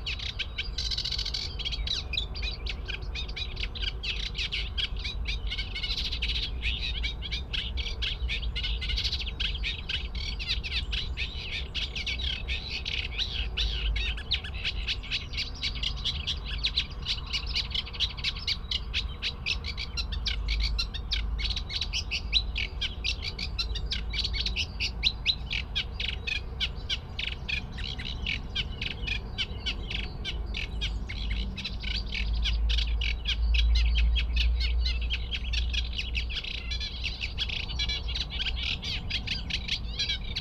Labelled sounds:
Eurasian Reed Warbler (Acrocephalus scirpaceus)
- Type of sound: song